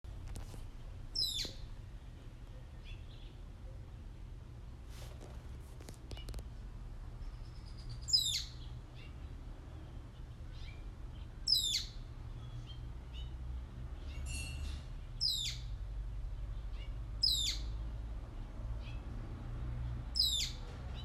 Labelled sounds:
Social Flycatcher (Myiozetetes similis)
- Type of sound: call
- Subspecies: hesperis
- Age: adult
- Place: San Antonio Tlayacapan, Chapala, Jalisco, Mexico
- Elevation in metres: 1700
- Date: 2021-12-01 16:30
- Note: Common here, numerous. Very vocal and this call is counter-calling others